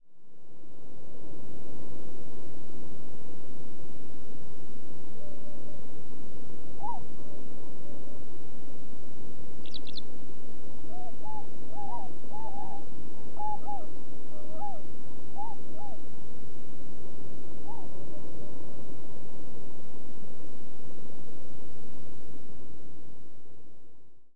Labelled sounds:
Eurasian Skylark (Alauda arvensis)
- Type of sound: nocturnal flight call
- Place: Landsort, Nynäshamn Municipality, Stockholms län, Sweden
- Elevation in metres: 10
- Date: 2024-04-14 02:00